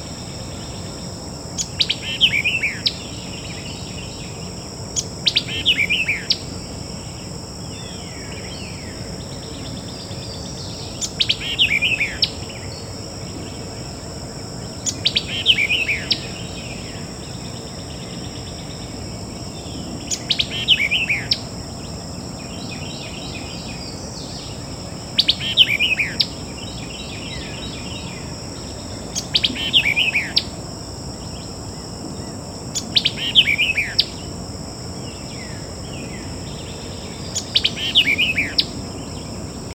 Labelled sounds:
White-eyed Vireo (Vireo griseus)
- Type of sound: song